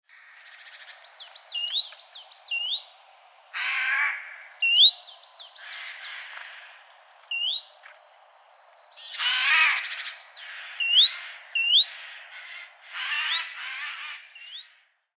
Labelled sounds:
Great Tit (Parus major)
- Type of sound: call
- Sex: male
- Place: Gmina Lipowiec Kościelny, Mława County, Masovian Voivodeship, Poland
- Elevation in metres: 160
- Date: 2014-03-11 13:00